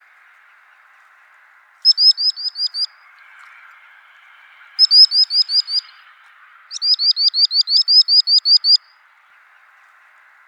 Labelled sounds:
Common Sandpiper (Actitis hypoleucos)
- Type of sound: call
- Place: Diaccia Botrona marsh, Castiglione della Pescaia, Italy
- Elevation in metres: 0
- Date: 2010-10-02 06:00